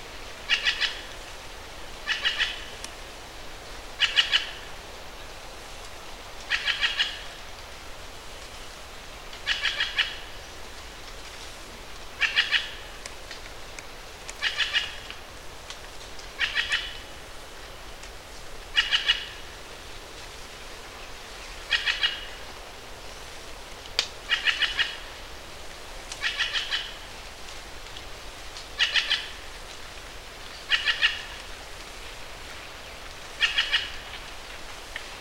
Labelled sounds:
Tufted Jay (Cyanocorax dickeyi)
- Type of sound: call